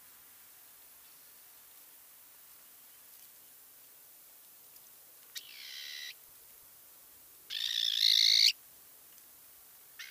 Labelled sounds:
Rock Wren (Salpinctes obsoletus)